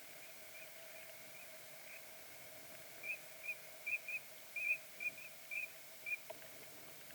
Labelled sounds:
Eurasian Teal (Anas crecca)
- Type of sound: call
- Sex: male
- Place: Tacumshin Lake (East End), County Wexford, Ireland
- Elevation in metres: 0
- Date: 2024-02-18 06:00